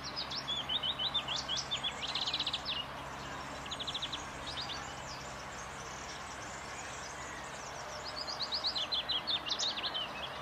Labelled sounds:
Willow Warbler (Phylloscopus trochilus)
- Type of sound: subsong